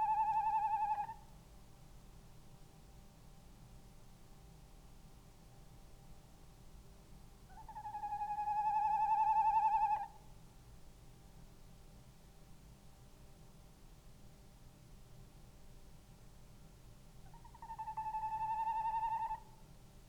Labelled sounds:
Tawny Owl (Strix aluco)